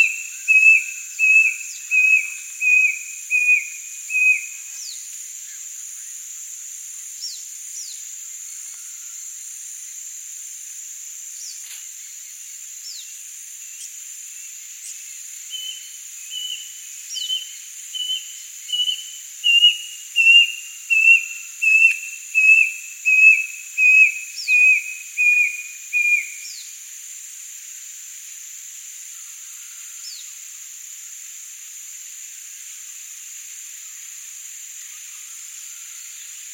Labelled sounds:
Brush Cuckoo (Cacomantis variolosus)
- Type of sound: song